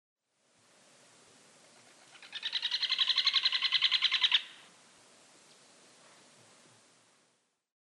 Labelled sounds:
Great Spotted Woodpecker (Dendrocopos major)
- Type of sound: alarm call
- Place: Hornbäcken, Östervåla area, Uppland, Sweden
- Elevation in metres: 70
- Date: 2013-03-29 06:54
- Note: Alarm / antagonistic call